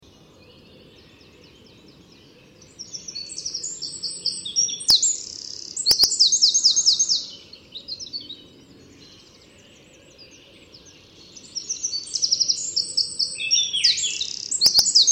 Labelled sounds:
Eurasian Wren (Troglodytes troglodytes)
- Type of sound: song
- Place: Pizay, Ain, Auvergne-Rhône-Alpes, France
- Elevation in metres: 280
- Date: 2018-04-08 08:30